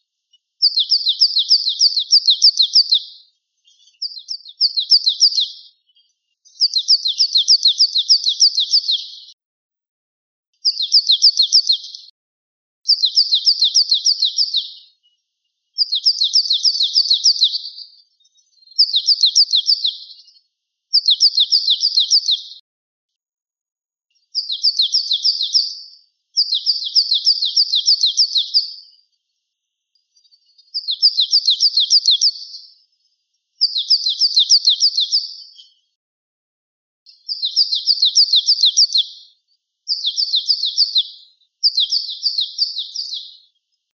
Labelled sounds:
Coal Tit (Periparus ater)
- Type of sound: song